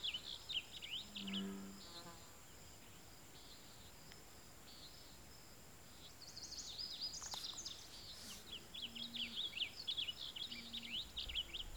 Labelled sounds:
Lazuli Bunting (Passerina amoena)
- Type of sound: song